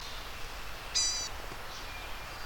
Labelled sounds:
Blue-grey Gnatcatcher (Polioptila caerulea)
- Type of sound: call
- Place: Devil Den's SP, AR, United States
- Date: 1999-04-25 07:00
- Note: ID certainty 100%. (Archiv. tape 73 side A track 36 seq. B)